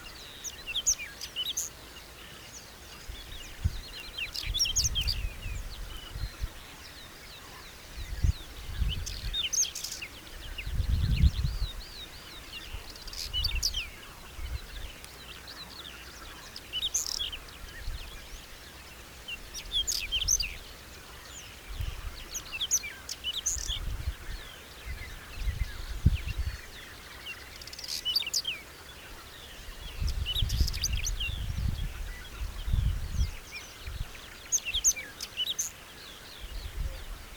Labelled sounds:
Whinchat (Saxicola rubetra)
- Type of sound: song